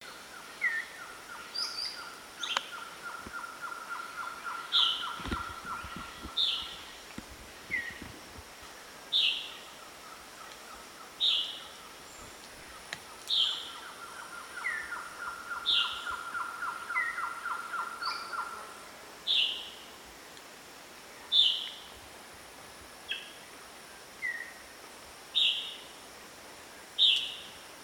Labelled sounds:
Epaulet Oriole (Icterus cayanensis)
- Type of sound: song
- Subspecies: chrysocephalus
- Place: Sistemas de Trilhas do PPBio, Parque Nacional do Viruá, Caracaraí, Roraima, Brazil
- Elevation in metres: 80
- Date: 2018-03-16 07:30